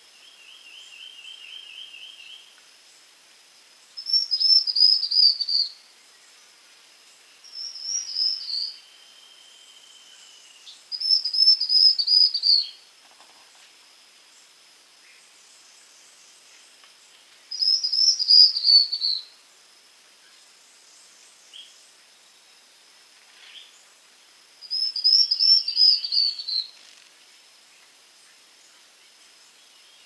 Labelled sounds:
Squamate Antbird (Myrmoderus squamosus)
- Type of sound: song